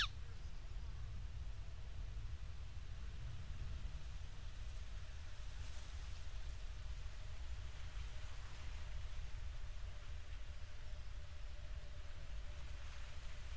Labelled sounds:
Montagu's Harrier (Circus pygargus)
- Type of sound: call